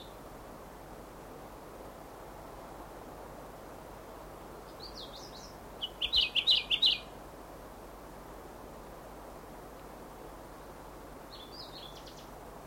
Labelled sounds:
Bianchi's Warbler (Phylloscopus valentini)
- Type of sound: song